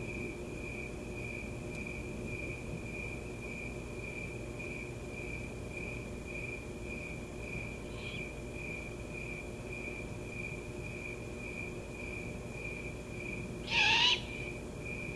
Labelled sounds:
Great Horned Owl (Bubo virginianus)
- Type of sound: begging call